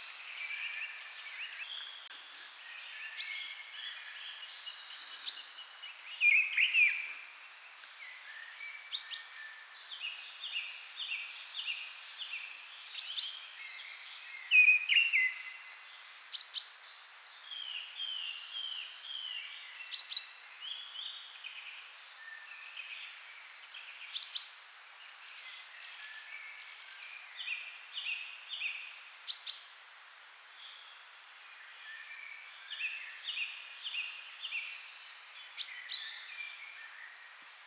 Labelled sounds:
Mistle Thrush (Turdus viscivorus)
- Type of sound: song